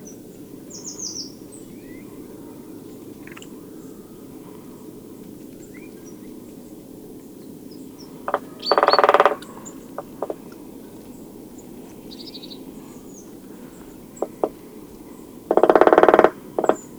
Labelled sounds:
Lesser Spotted Woodpecker (Dryobates minor)
- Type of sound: drumming